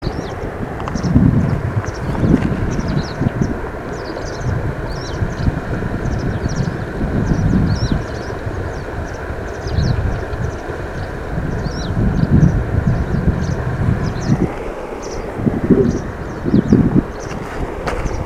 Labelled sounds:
White Wagtail (Motacilla alba)
- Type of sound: alarm call, call
- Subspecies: ocularis
- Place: Momskiy Natsional'nyy Ulus, Sakha Republic, Russian Federation
- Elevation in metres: 1200
- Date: 2021-06-27 09:00